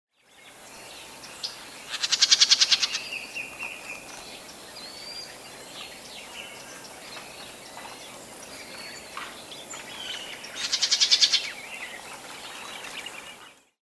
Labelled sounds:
Blue-headed Vireo (Vireo solitarius)
- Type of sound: call
- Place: Salt Lake WMA, Mims, Brevard County, Florida, United States
- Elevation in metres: 0
- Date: 2017-12-05 09:26